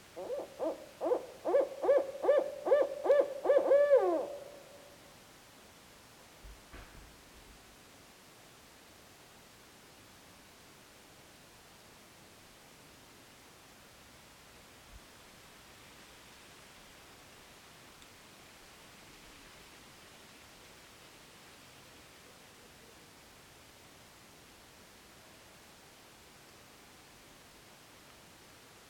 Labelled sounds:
Barred Owl (Strix varia)
- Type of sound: song